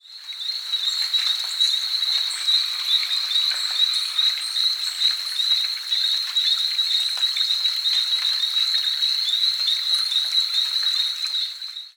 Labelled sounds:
Tobagp Poison Frog (Mannophryne olmonae)
- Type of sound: advertisement call
- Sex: male
- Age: adult
- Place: Mount Dillon, Tobago, Trinidad & Tobago
- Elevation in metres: 220
- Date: 2019-01-03 14:56
- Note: Identification was made based on habitat and having heard and seen M. trinitatis in Trinidad (which sounds identical). I can find no other recordings of this species?